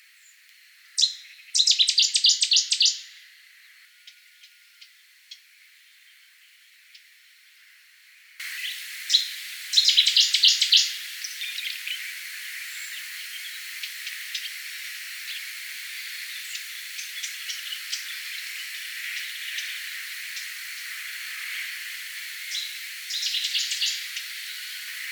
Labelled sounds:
Cetti's Warbler (Cettia cetti)
- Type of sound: song
- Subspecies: orientalis
- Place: Çamyuva, Kemer, Antalya Province, Turkey
- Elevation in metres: 10
- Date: 2014-06-14 06:14
- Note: 3 strophes of song, pauses between strophes shortened